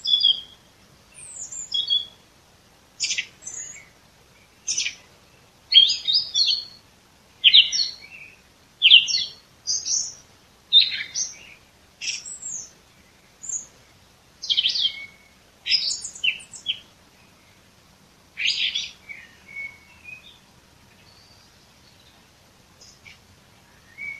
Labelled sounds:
Song Thrush (Turdus philomelos)